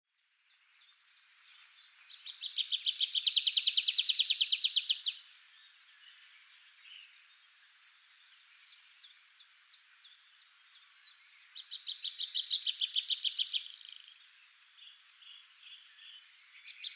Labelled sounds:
Tree Pipit (Anthus trivialis)
- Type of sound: song
- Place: Land van Hein eo, Meijendel, Wassenaar, ZH, Netherlands
- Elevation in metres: 5
- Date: 2014-04-23 08:10